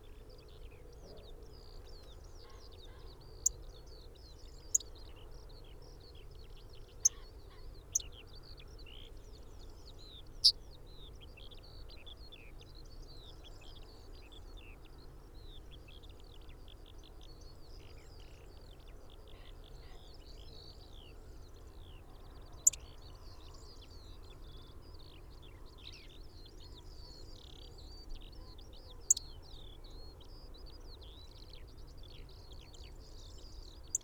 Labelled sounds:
Yellowhammer (Emberiza citrinella)
- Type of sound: call